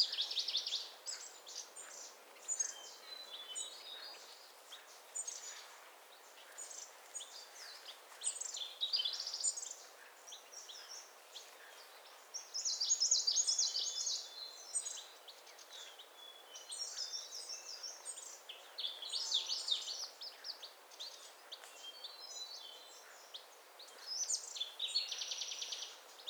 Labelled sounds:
Lady Amherst's Pheasant (Chrysolophus amherstiae)